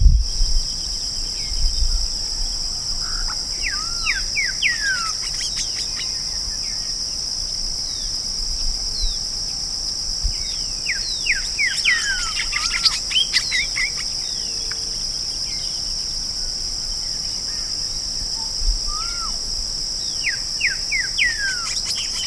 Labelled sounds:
Blue-grey Saltator (Saltator coerulescens)
- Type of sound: call, song
- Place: Carlos Pellegrini, Corrientes, Argentina
- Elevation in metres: 70
- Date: 2017-03-30 08:30